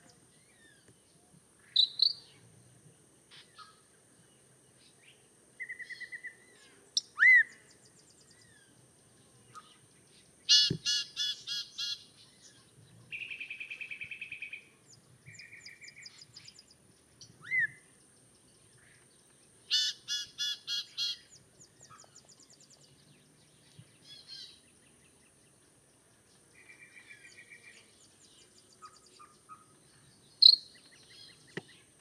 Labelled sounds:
Yellow-breasted Chat (Icteria virens)
- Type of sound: song